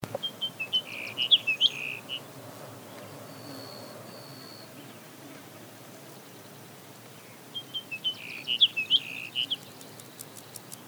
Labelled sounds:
Sagebrush Sparrow (Artemisiospiza nevadensis)
- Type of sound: song
- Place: Plateau N of Paradox Valley, Montrose County, Colorado, United States
- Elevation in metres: 1900
- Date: 2014-05-23 10:15
- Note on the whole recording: Late morning songs by bird perched in sagebrush, about 15m from mic. Wind noise below 100 Hz filtered